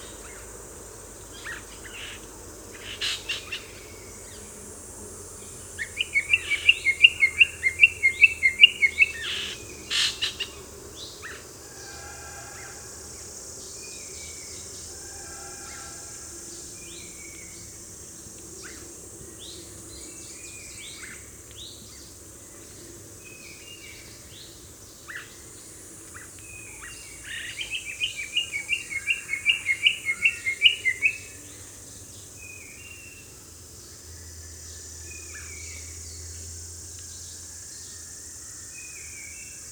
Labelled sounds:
Malabar Woodshrike (Tephrodornis sylvicola)
- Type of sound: call